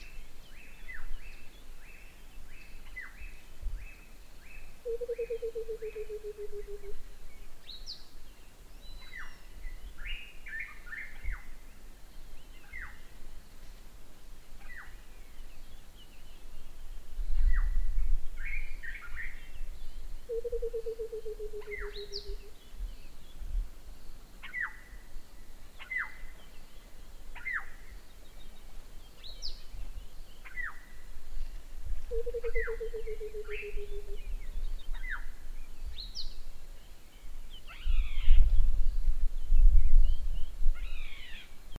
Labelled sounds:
Burchell's Coucal (Centropus burchellii)
- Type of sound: song